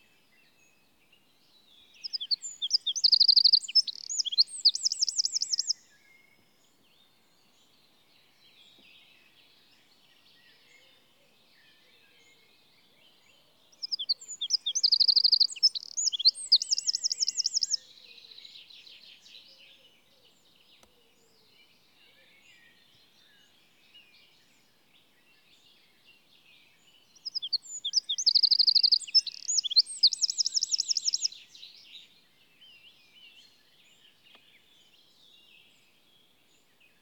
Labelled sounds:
Eurasian Wren (Troglodytes troglodytes)
- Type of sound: song